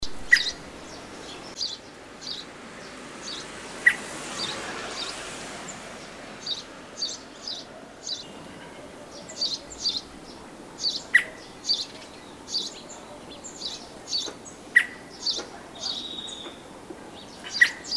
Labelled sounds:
Rusty-cheeked Scimitar Babbler (Pomatorhinus erythrogenys)
- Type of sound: duet, song
- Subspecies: erythrogenys
- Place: Forest below Pine Crest Resort, Bhimtal, Uttarakhand, India
- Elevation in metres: 1300
- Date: 2011-03-01